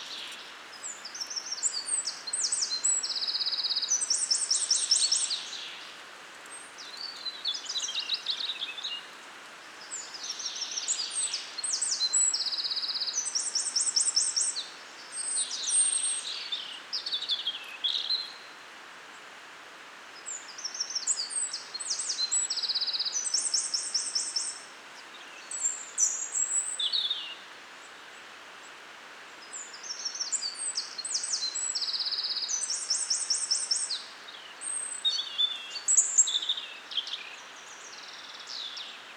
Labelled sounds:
Eurasian Wren (Troglodytes troglodytes)
- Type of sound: song